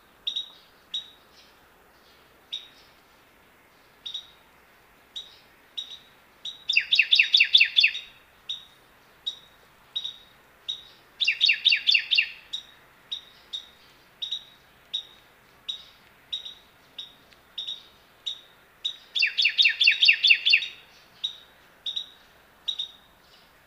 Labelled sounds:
Carolina Wren (Thryothorus ludovicianus)